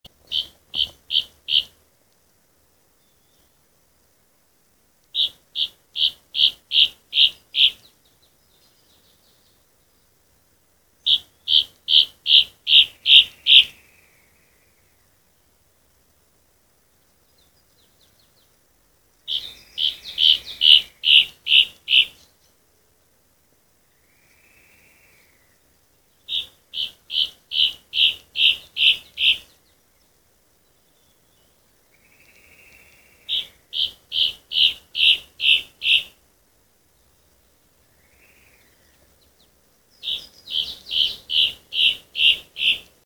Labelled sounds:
Black-billed Scythebill (Campylorhamphus falcularius)
- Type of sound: song
- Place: Poções, Bahia, Brazil
- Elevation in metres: 950
- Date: 2016-11-22 07:34
- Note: In dry forest area